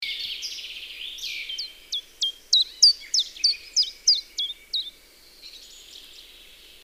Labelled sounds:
Common Chiffchaff (Phylloscopus collybita)
- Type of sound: song
- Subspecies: collybita
- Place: Baltic Sea near Matsalu, Estonia
- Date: 2010-04-29 13:00
- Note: subspecies near certain - probable